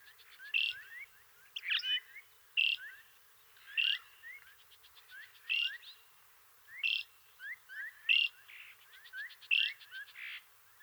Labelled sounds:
Phainopepla (Phainopepla nitens)